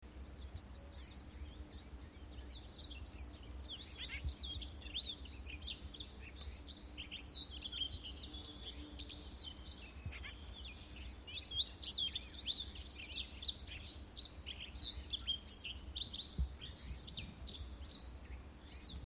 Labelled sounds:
White-browed Tit-warbler (Leptopoecile sophiae)
- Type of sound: call
- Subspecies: sophiae
- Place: Gaish, Kosmostantsia, Ile Alatau State National Park, Kazakhstan
- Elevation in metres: 3000
- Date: 2007-05-15